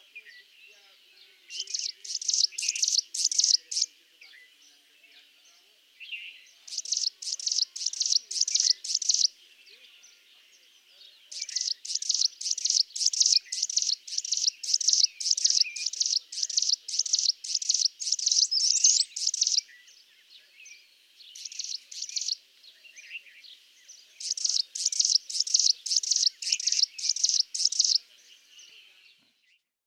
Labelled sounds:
Himalayan Prinia (Prinia crinigera)